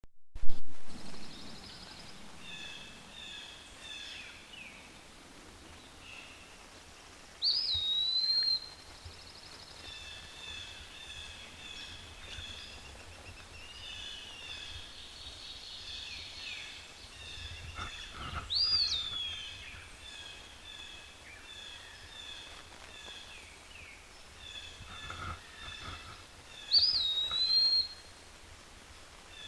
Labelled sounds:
Eastern Wood Pewee (Contopus virens)
- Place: Tillinghast Pond Management Area (near West Greenwich), Kent County, Rhode Island, United States
- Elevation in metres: 130
- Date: 2022-06-04 08:30